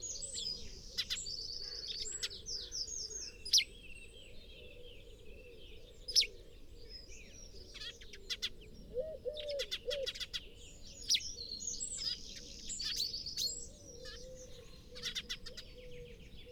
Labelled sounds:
Eurasian Tree Sparrow (Passer montanus)
- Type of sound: call